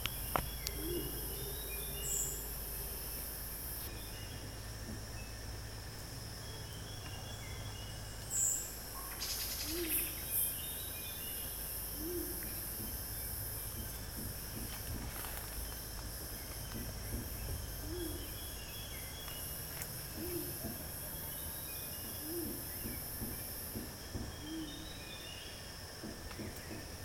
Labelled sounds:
Yellow-breasted Fruit Dove (Ptilinopus occipitalis)
- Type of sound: call
- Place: Sibaliw Research Station Panay, Philippines
- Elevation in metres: 800
- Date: 2017-03-13 16:30